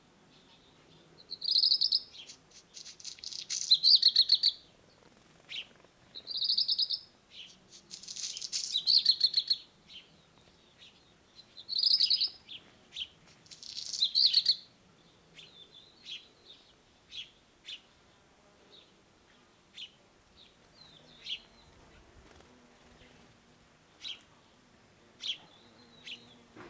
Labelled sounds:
Black Redstart (Phoenicurus ochruros)
- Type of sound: song
- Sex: male
- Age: adult
- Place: Gmina Krzemieniewo (near Bojanice), Powiat leszczyński, Wielkopolskie, Poland
- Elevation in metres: 100
- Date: 2023-08-27 10:15
- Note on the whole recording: Small old orchard in a small village. Bird singing from a rooftop. No edit. The same bird as on XC857225